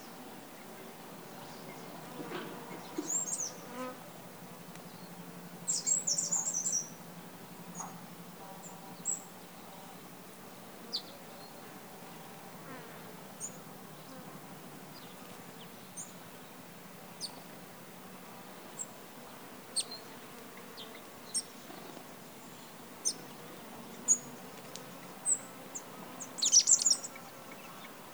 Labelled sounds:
Southern Double-collared Sunbird (Cinnyris chalybeus)
- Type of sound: song